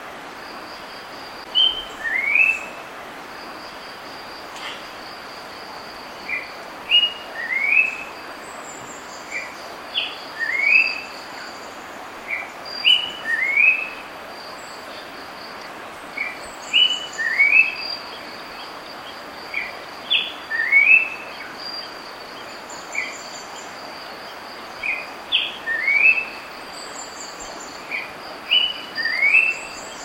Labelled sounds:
Horsfield's Babbler (Malacocincla sepiaria)
- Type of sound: song
- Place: Carita, West Java, Indonesia
- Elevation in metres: 240
- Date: 2014-09-26 08:30